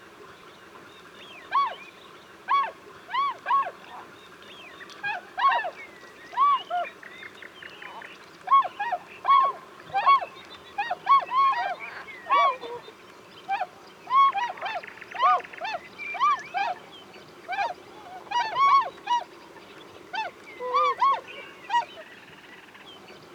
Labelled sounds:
Tundra Swan (Cygnus columbianus)
- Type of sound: call
- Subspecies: bewickii
- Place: Zvejsola, Nagļu pagasts, Latvia
- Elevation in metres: 90
- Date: 2008-04-28 21:37
- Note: Small flock in flight